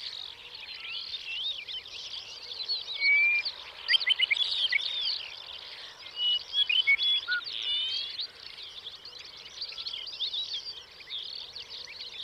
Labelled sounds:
Dupont's Lark (Chersophilus duponti)
- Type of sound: song